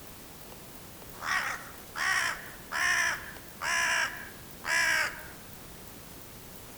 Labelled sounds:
Carrion Crow (Corvus corone)
- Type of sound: flight call, nocturnal flight call
- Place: Chavenay, Yvelines, Île-de-France, France
- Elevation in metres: 80
- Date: 2020-05-05 02:00